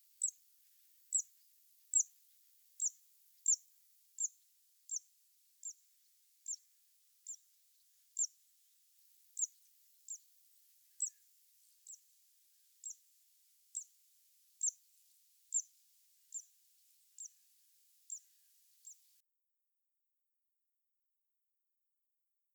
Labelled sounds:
Zitting Cisticola (Cisticola juncidis)
- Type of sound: song